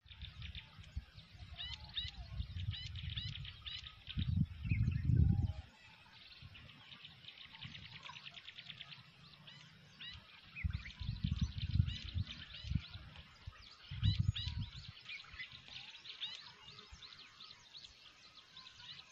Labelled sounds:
Grey-backed Camaroptera (Camaroptera brevicaudata)
- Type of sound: call, courtship call
- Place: Mandegee farm, oloitoktok, Kenya
- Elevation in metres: 1500
- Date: 2020-11-10 10:25